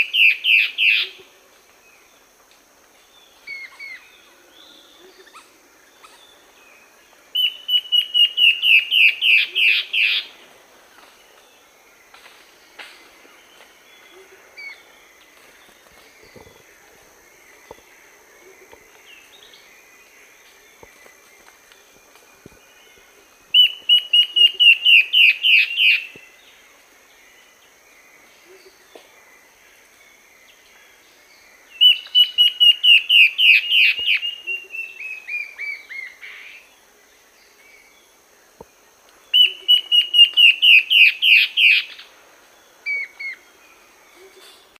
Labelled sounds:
Imeri Warbling Antbird (Hypocnemis flavescens)
- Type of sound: song